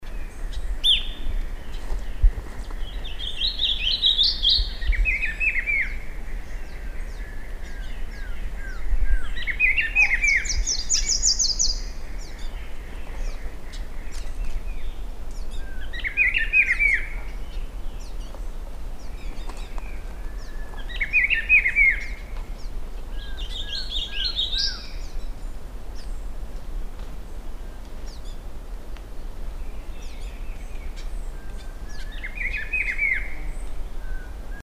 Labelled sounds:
Black-billed Peppershrike (Cyclarhis nigrirostris)
- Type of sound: song
- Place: R. N. Rio Blanco, Caldas, Colombia
- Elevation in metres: 2450
- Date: 2007-05-28 09:08